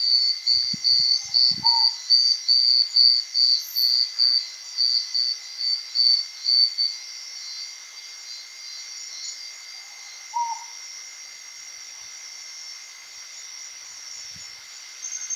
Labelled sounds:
Tropical Screech Owl (Megascops choliba)
- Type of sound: song
- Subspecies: luctisonus
- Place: Naranjito, Provincia de Puntarenas, Costa Rica
- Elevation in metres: 260
- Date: 2018-12-22 20:46
- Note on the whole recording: Song in response to playback Recorded using Nokia Lumia 635 with Audio Recorder HiFi app; edited with Audacity: high-pass filter, noise reduction, and volume amplification